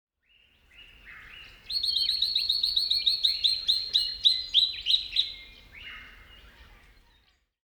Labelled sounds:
Brown Treecreeper (Climacteris picumnus)
- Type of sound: song
- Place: Duck Creek, Bogan Shire Council, New South Wales, Australia
- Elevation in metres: 160
- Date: 2020-08-31 08:30